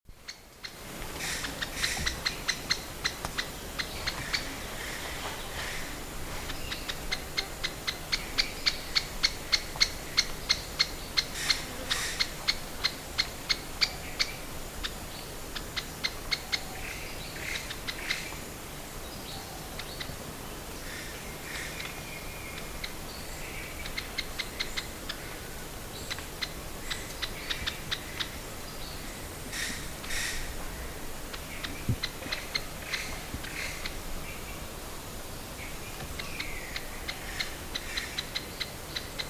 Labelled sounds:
Helmeted Pygmy Tyrant (Lophotriccus galeatus)